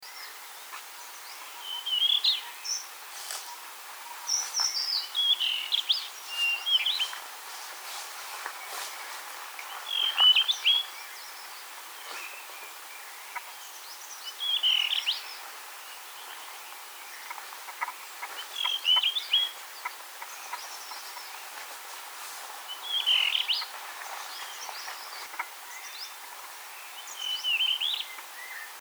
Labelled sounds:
Chestnut-bellied Rock Thrush (Monticola rufiventris)
- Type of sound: song
- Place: Eaglenest Wildlife Sanctuary, Arunachal Pradesh, India
- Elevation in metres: 2700
- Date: 2013-04-25 09:04